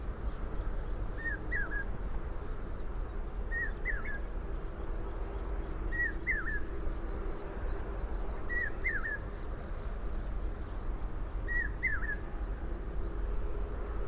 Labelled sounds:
Common Hawk-Cuckoo (Hierococcyx varius)
- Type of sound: song
- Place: ICRISAT, Telangana, India
- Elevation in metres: 550
- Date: 2019-08-17 08:00